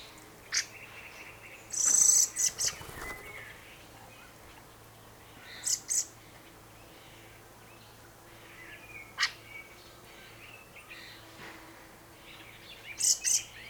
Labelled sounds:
Fieldfare (Turdus pilaris)
- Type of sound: call